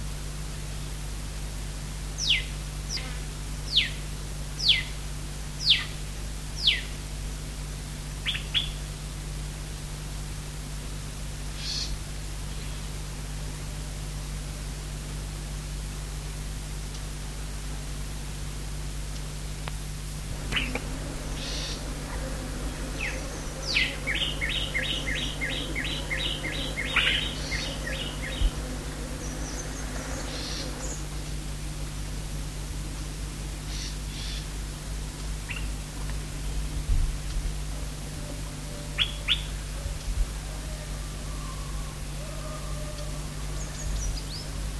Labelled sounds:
Yellow-throated Bulbul (Pycnonotus xantholaemus)
- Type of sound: call